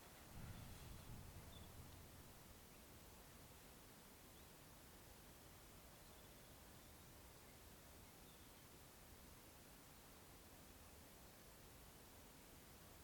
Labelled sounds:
Spotted Crake (Porzana porzana)
- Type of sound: song